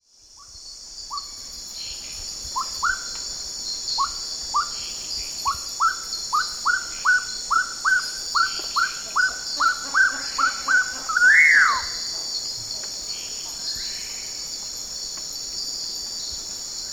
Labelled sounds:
Pauraque (Nyctidromus albicollis)
- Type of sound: call, song
- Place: Selva Bananito, Limón, Costa Rica
- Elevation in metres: 70
- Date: 2021-10-15 04:56
- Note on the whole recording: Excited vocalization. Same individual as XC694952